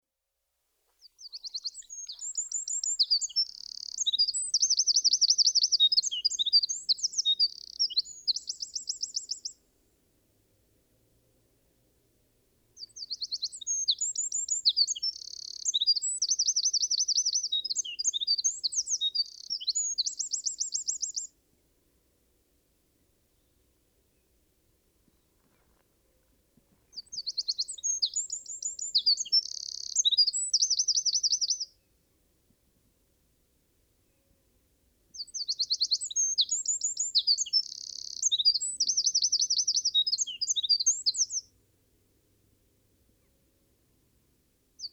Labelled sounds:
Eurasian Wren (Troglodytes troglodytes)
- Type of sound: song
- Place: Helgøya, Ringsaker, Hedmark, Norway
- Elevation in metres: 280
- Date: 2018-04-29 16:04